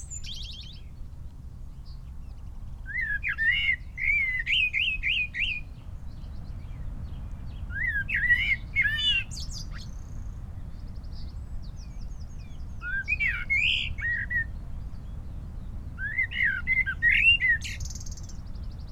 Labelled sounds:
Common Blackbird (Turdus merula)
- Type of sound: song